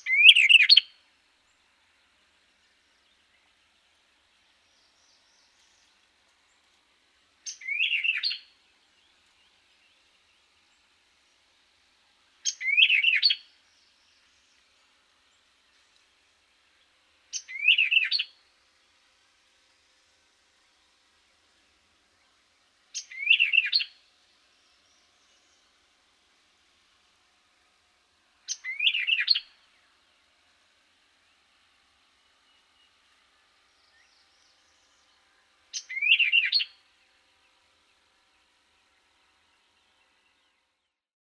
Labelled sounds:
White-eyed Vireo (Vireo griseus)
- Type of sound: song